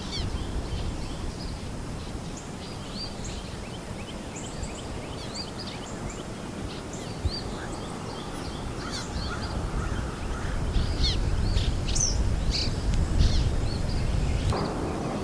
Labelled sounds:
American Cliff Swallow (Petrochelidon pyrrhonota)
- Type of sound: call